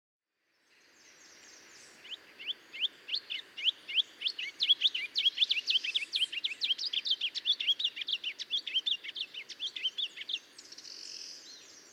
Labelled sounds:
Chiriqui Yellowthroat (Geothlypis chiriquensis)
- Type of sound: song
- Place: Volcán lakes area, Panama
- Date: 2015-03-01 8:00